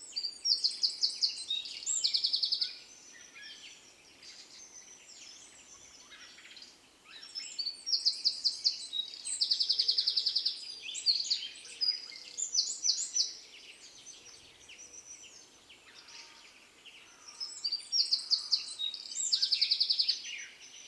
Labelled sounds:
Eurasian Wren (Troglodytes troglodytes)
- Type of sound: song